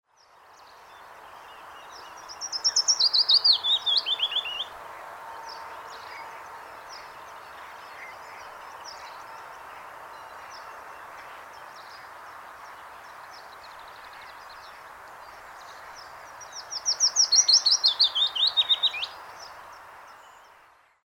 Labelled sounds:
Willow Warbler (Phylloscopus trochilus)
- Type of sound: song
- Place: Zalné, Zwolle, Overijssel, Netherlands
- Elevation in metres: 0
- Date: 2012-03-23 07:21